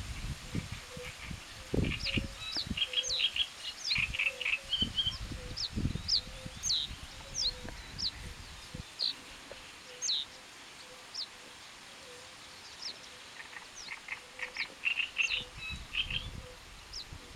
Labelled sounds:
Great Reed Warbler (Acrocephalus arundinaceus)
- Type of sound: song